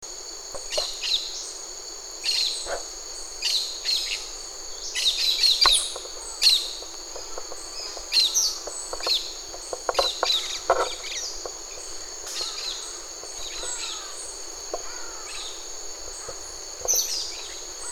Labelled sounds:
Plain Parakeet (Brotogeris tirica)
- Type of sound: flight call
- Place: Porto Seguro, Bahia, Brazil
- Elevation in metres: 80
- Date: 2017-05-17 07:00
- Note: FCF2095 - Fonoteca Casa da Floresta